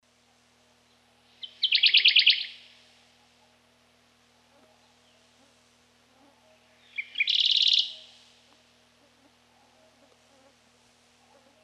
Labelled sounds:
Radde's Warbler (Phylloscopus schwarzi)
- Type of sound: song
- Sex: male
- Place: Bychikha, Khabarovsky District, Khabarovsk Krai, Russian Federation
- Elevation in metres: 60
- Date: 1994-06-05 15:00